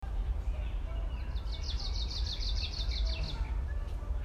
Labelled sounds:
Arctic Warbler (Phylloscopus borealis)
- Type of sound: song
- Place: Shanghai Botanical Garden (兰室), China
- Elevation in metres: 10
- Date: 2018-05-05 07:00